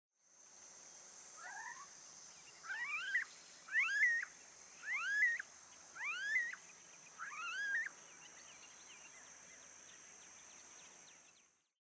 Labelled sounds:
Smooth-billed Ani (Crotophaga ani)
- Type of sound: flight call
- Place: Arthur R. Mitchell Loxahatchee Natonal Wildlife Refuge, Palm Beach, Florida, United States
- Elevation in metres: 10
- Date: 2015-07-18 07:52
- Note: flight from nesting tree